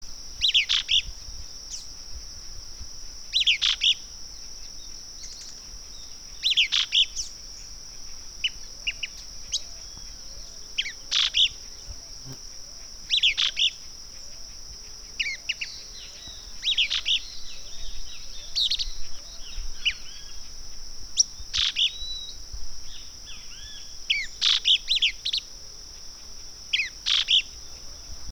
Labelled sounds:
Small-billed Elaenia (Elaenia parvirostris)
- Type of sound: song
- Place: Reserva Biológica do Mato Grande - Arroio Grande, Rio Grande do Sul, Brazil
- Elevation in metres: 10
- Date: 2009-01-25 00:00